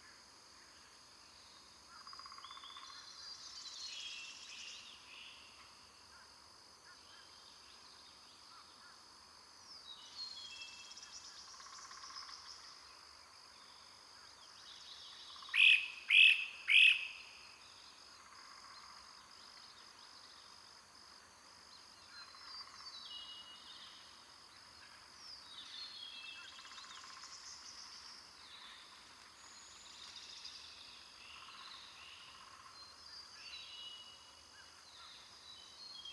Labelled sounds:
Great Crested Flycatcher (Myiarchus crinitus)
- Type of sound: call